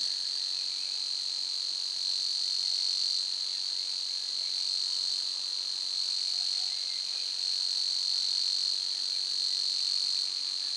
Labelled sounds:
Savi's Warbler (Locustella luscinioides)